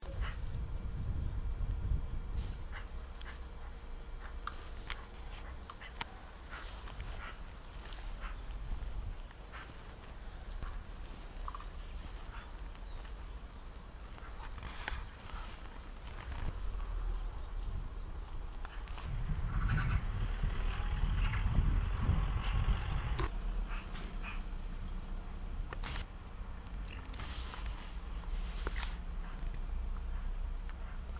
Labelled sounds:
Eurasian Magpie (Pica pica)
- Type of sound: aberrant, call
- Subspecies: pica
- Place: Tifanet. Fabryka ruchu. Bułka A. (near Kęty), Powiat oświęcimski, Małopolskie, Poland
- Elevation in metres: 280
- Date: 2022-01-07 12:35